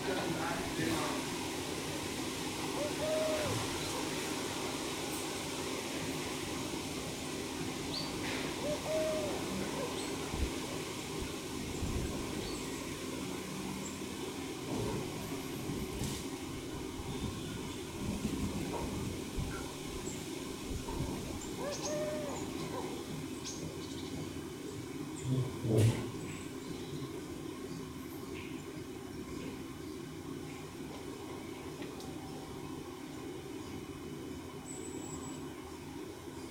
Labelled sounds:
Eurasian Collared Dove (Streptopelia decaocto)